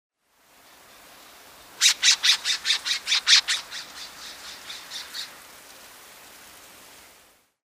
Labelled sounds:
Island Scrub Jay (Aphelocoma insularis)
- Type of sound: flight call
- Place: Scorpion Canyon, Santa Cruz Island, CA, United States
- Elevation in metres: 50
- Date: 2017-01-31 12:13